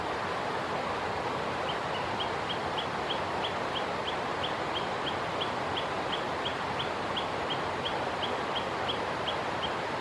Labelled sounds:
Smoke-colored Pewee (Contopus fumigatus)
- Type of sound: song
- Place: V/Bellavista Sibundoy, Putumayo, Colombia
- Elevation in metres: 2300
- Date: 2015-04-06 17:46
- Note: Observada perchada en la copa de un árbol seco cantando, en un bosque secundario